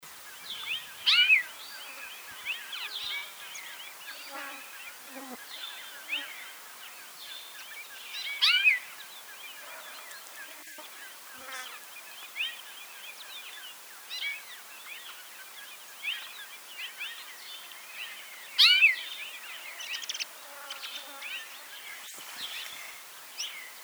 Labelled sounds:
Mongolian Finch (Bucanetes mongolicus)
- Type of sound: call
- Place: Sevrei, Ömnögovi, Mongolia
- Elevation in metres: 1800
- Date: 2019-05-27 14:33